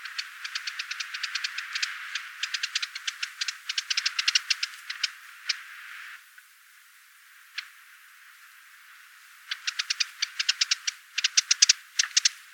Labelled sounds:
Sardinian Warbler (Curruca melanocephala)
- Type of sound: alarm call